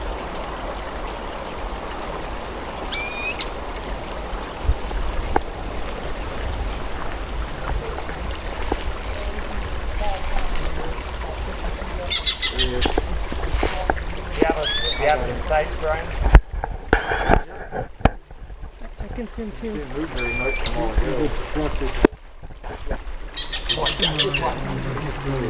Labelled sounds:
Eared Quetzal (Euptilotis neoxenus)